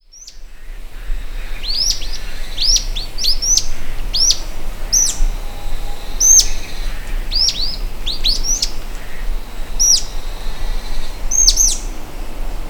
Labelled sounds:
Grey-bellied Spinetail (Synallaxis cinerascens)
- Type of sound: alarm call, song
- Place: Rio Piracicaba, Minas Gerais, Brazil
- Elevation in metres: 750
- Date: 2016-02-03 09:00
- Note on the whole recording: ID 100% certain; no filter; 1m from the ground, 1m from mic; the 2 individuals started the alarm call after playback of same species, jumping agitatedly around the bushes. Atlantic semi-deciduous secondary forest. Recorded with ZOOM H5n and Sennheiser ME66 shotgun mic